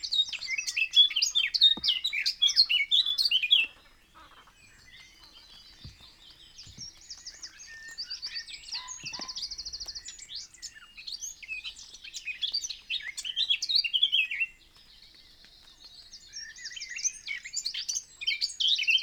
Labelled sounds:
Eurasian Blackcap (Sylvia atricapilla)
- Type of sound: song